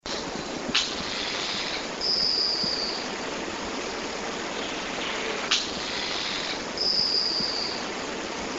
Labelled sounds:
Whitehead's Broadbill (Calyptomena whiteheadi)
- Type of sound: song
- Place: Rafflesia Information Centre, Crocker Range, Sabah, Borneo, Malaysia
- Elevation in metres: 1403
- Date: 2009-08-11 08:30
- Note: had two in a fruiting tree next to the road